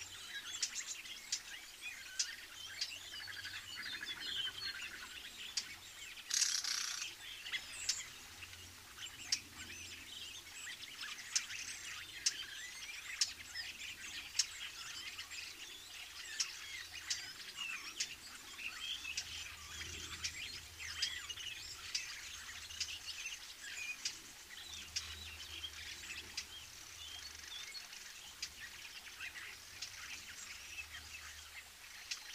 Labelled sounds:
Redwing (Turdus iliacus)